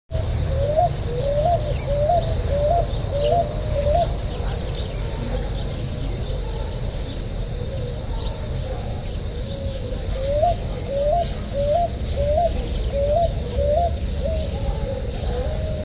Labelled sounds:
Picui Ground Dove (Columbina picui)
- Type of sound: song
- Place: Costanera Sur, Salto ciudad, Uruguay
- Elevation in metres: 30
- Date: 2014-01-04 08:00